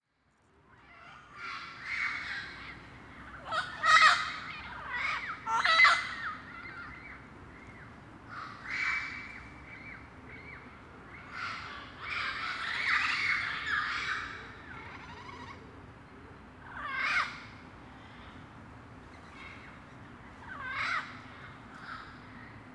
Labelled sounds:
Yellow-headed Amazon (Amazona oratrix)
- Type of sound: call
- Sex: female, male
- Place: Stuttgart, Unterer Schlossgarten, Baden-Württemberg, Germany
- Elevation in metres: 220
- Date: 2018-07-15 08:40
- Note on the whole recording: Thelma, Perseus & Quetzi are calling (weak impressing calls), a bit further on Bonnie & Clyde are calling back. "Swabian" Yellow-headed Amazon (Amazona oratrix) in Stuttgart / Germany